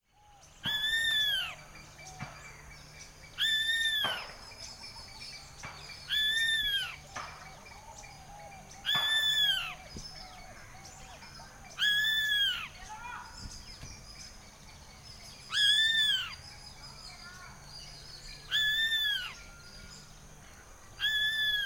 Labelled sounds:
Indian Pitta (Pitta brachyura)
- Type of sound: call
- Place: North of Owl's Nest, Udawalawa, Ratnapura, Sabaragamuwa Province, Sri Lanka
- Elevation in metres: 100
- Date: 2018-12-19 08:00
- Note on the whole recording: Bird calling from low perch in deep shade. Sane individual as XC453369